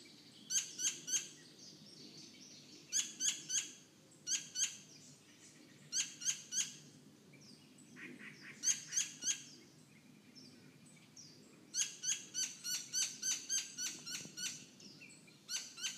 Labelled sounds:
Gila Woodpecker (Melanerpes uropygialis)
- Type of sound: call